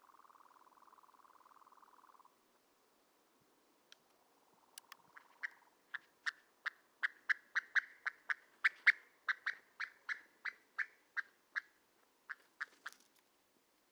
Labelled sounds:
European Nightjar (Caprimulgus europaeus)